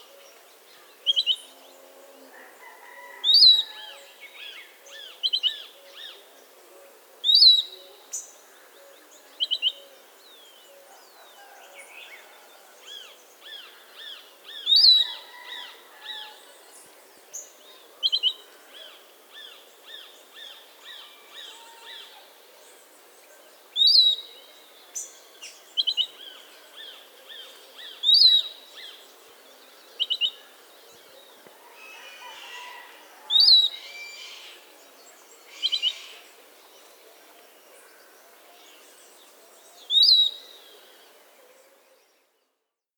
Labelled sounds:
Piratic Flycatcher (Legatus leucophaius)